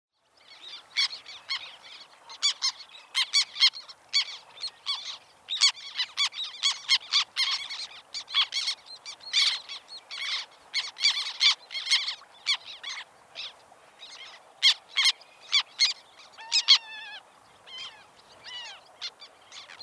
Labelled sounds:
Black Tern (Chlidonias niger)
- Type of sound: call, flight call
- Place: Lostwood NWR, Burke County, North Dakota, United States
- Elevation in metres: 700
- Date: 2015-05-29 12:29